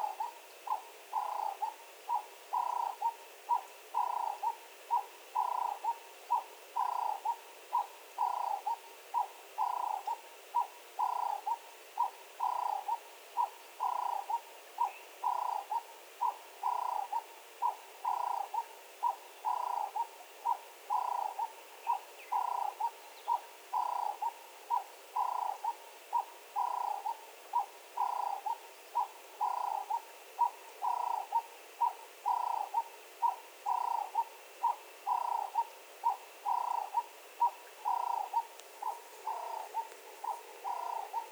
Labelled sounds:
Ring-necked Dove (Streptopelia capicola)
- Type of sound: song